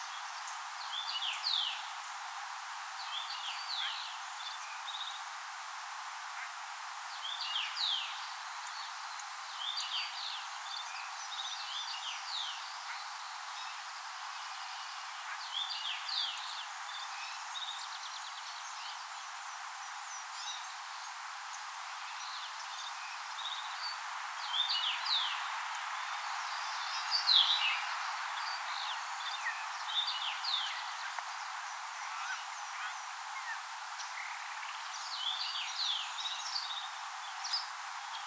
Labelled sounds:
Common Rosefinch (Carpodacus erythrinus)
- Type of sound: song
- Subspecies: grebnitskii
- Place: Rechka Mishiha village at Baikal Ringing Station, Tankhoy, Irkutsk, Russian Federation
- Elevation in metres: 461
- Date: 2018-05-27 06:44